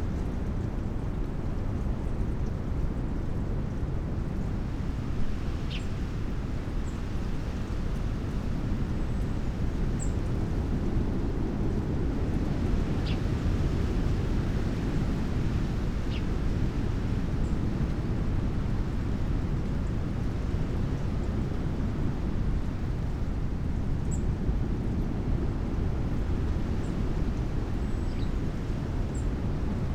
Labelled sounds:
Eurasian Tree Sparrow (Passer montanus)